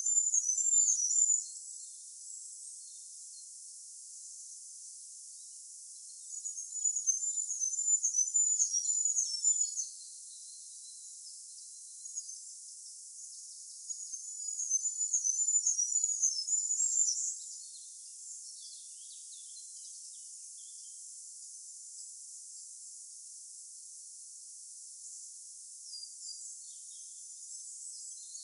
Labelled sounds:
Goldcrest (Regulus regulus)
- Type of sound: song